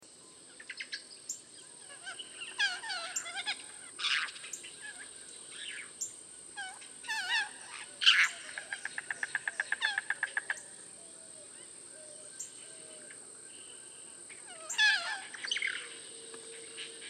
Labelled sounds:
White-fronted Amazon (Amazona albifrons)
- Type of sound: call
- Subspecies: saltuensis
- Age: adult
- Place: Las Cabras, Álamos, Sonora, Mexico
- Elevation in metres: 300
- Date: 2019-07-24 07:41
- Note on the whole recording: about 15 birds still present, feeding relatively quietly on green mesquite pods in several trees; 2nd in a series of recordings of perched (mostly) flocks